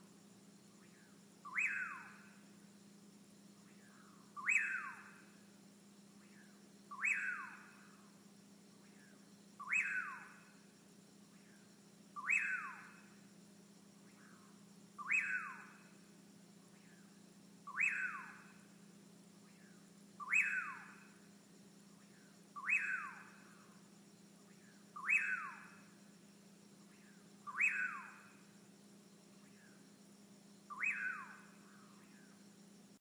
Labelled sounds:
Pauraque (Nyctidromus albicollis)